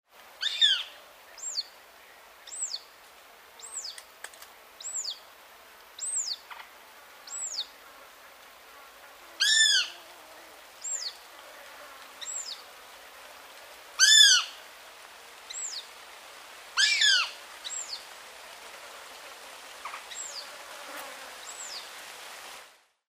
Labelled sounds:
Western Marsh Harrier (Circus aeruginosus)
- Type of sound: begging call, call, flight call
- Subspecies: aeruginosus
- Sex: female, male
- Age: adult, juvenile
- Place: Kiskunhalas, Kiskunhalas District, Bács-Kiskun, Hungary
- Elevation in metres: 130
- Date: 2020-08-13 09:00
- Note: In 0:09.309 ; 0:13.894; 0:16.691 - begging call of female to male in 0:06.425 From: 0:01.298 - begging call of fledgling